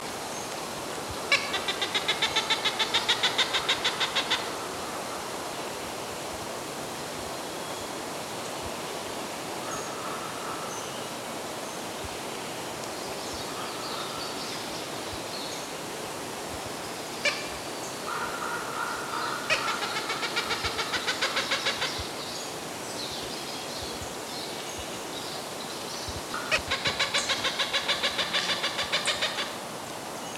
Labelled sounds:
Cooper's Hawk (Accipiter cooperii)
- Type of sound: call
- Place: Floripondio road, Volcan de Nieve, Jalisco 2400 -, Mexico
- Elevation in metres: 2600
- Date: 2002-03-24 18:00